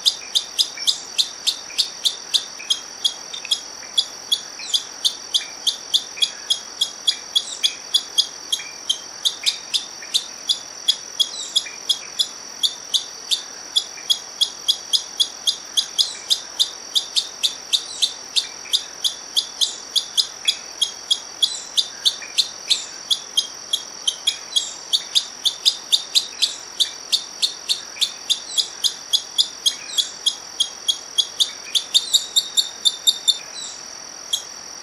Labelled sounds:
Mottle-cheeked Tyrannulet (Phylloscartes ventralis)
- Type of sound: song